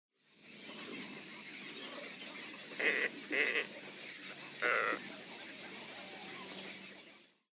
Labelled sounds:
Glossy Ibis (Plegadis falcinellus)
- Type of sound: flight call
- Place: Viera Wetlands, Florida, United States
- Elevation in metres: 10
- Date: 2013-06-21 08:11
- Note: called as it flew a few feet away from an approaching alligator